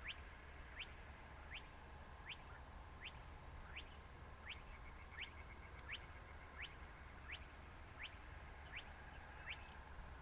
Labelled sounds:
Spotted Crake (Porzana porzana)
- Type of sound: song